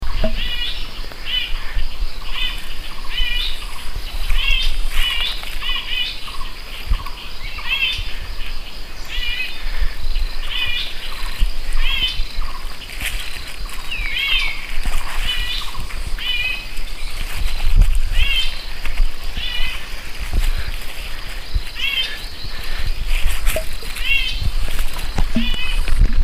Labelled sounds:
Grey-eyed Bulbul (Iole propinqua)
- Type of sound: call
- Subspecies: propinqua
- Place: Doi Chiang Dao Wildlife Research Station, Tambon Chiang Dao, Amphoe Chiang Dao, Chang Wat Chiang Mai, Thailand
- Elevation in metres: 500
- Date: 2012-05-02 09:30